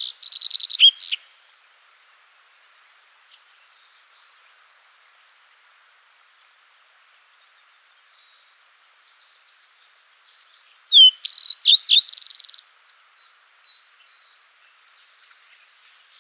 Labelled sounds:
Green-tailed Towhee (Pipilo chlorurus)
- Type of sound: song